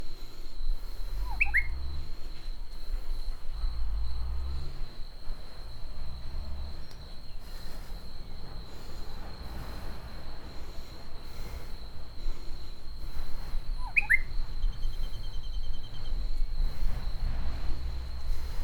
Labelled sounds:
Whiskered Wren (Pheugopedius mystacalis)
- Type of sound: song
- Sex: male
- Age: adult
- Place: Andes, Heliconia, Antioquia, Colombia
- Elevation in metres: 1900
- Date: 2017-07-03 06:00
- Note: Male heard on forest edge of andean pre montane forest, from the ground. Common in the place. I amplify the cut